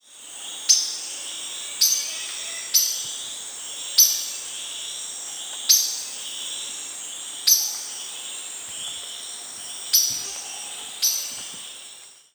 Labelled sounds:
Plain-brown Woodcreeper (Dendrocincla fuliginosa)
- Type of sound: call
- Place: Roura, Montagne des Chevaux, French Guiana
- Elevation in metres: 110
- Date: 2020-05-14 17:30